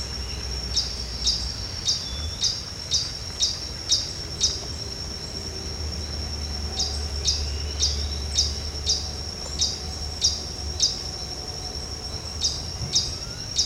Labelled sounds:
Sparkling Violetear (Colibri coruscans)
- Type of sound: call